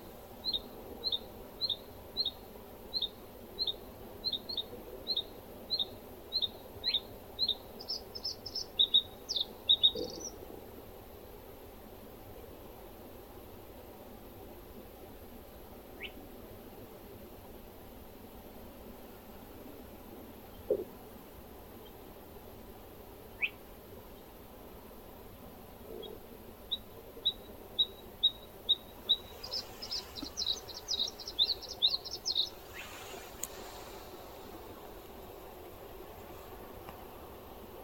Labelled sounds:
Bluethroat (Luscinia svecica)
- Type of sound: song